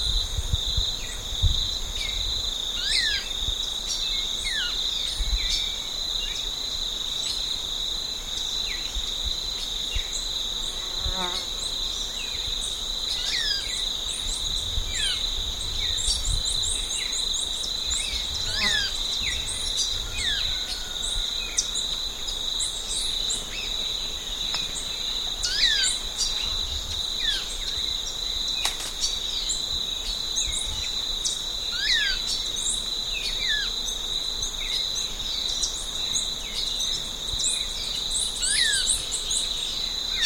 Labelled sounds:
Maranon Spinetail (Synallaxis maranonica)
- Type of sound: territorial calling?